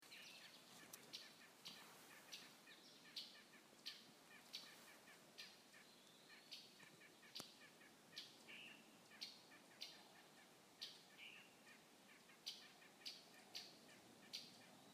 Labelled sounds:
Scarlet Tanager (Piranga olivacea)
- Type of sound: call
- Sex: male
- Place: Yellow River State Forest, Allamakee Co, Iowa, United States
- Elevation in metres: 260
- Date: 2015-08-22 08:30
- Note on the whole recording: Male (mottled yellow and red so possibly a second year bird) foraging about 30-40ft up in the overstory with a female also foraging nearby. Recording was taken from about 50ft away